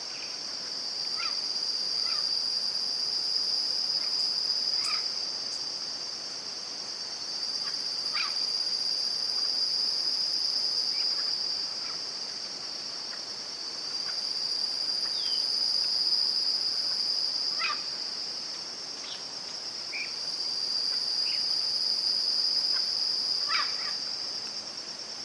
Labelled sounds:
Turquoise-fronted Amazon (Amazona aestiva)
- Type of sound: call, flight call
- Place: Iguatama, Minas Gerais, Brazil
- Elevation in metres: 700
- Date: 2013-05-02 08:00